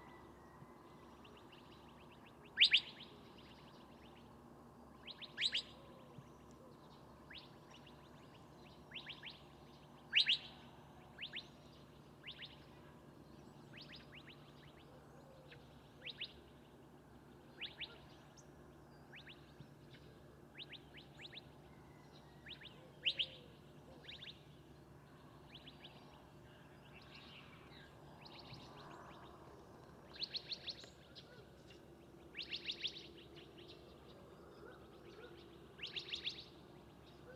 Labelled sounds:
Curve-billed Thrasher (Toxostoma curvirostre)
- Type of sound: call